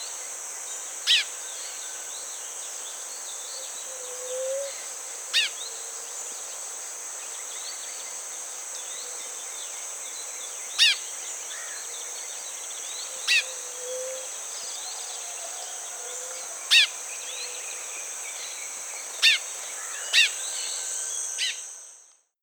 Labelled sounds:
Crimson-backed Tanager (Ramphocelus dimidiatus)
- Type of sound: call
- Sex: female
- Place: Achiote, Colón, Panama
- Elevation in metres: 10
- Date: 2019-02-12 17:00